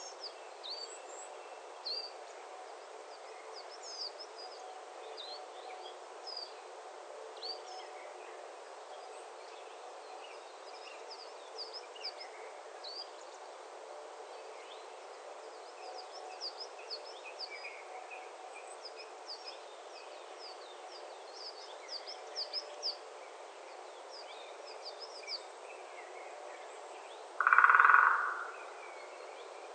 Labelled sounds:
Great Spotted Woodpecker (Dendrocopos major)